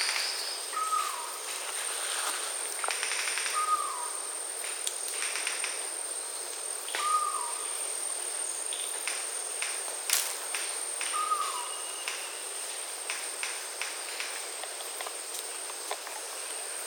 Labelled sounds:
Scaled Ground Cuckoo (Neomorphus squamiger)
- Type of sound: bill snap